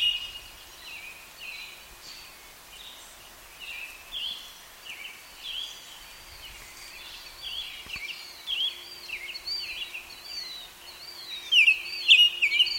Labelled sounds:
Baltimore Oriole (Icterus galbula)
- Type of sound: song